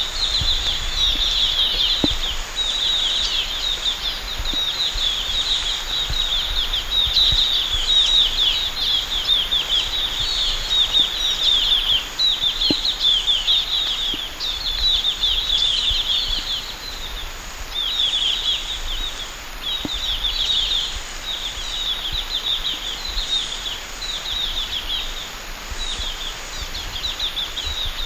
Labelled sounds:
Citrine White-eye (Zosterops semperi)
- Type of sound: song